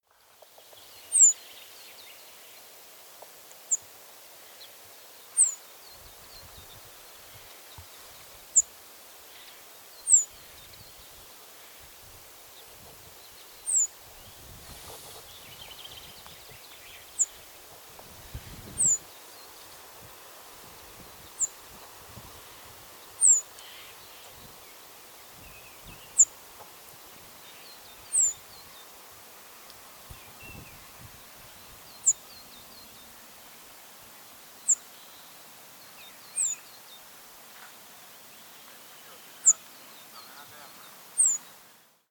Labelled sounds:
Cirl Bunting (Emberiza cirlus)
- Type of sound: call
- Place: Montagna dei Fiori, AP, Italy
- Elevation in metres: 1100
- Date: 2017-04-01 12:00